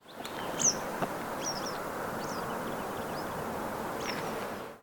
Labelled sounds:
Western Yellow Wagtail (Motacilla flava)
- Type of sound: call
- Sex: female, male
- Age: adult
- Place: Norilsk, Norilsk urban okrug, Krasnoyarskiy kray, Russian Federation
- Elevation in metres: 50
- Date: 2018-06-12 15:15
- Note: Calls from pair. Male without supercilium